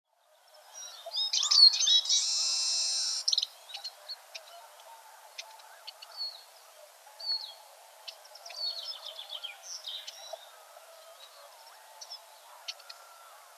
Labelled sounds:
Eurasian Siskin (Spinus spinus)
- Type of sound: call, song
- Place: Saunja, Noarootsi Parish, Lääne maakond, Estonia
- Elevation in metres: 0
- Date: 2017-03-30 09:07
- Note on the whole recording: Recorded from webcam White-tailed eagle (Merikotkas), Saunja bay, Läänemaa, Estonia